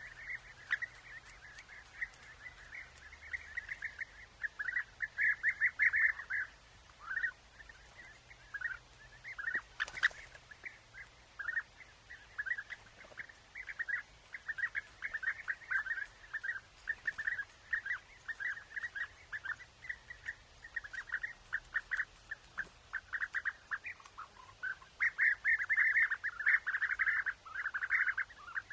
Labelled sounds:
European Bee-eater (Merops apiaster)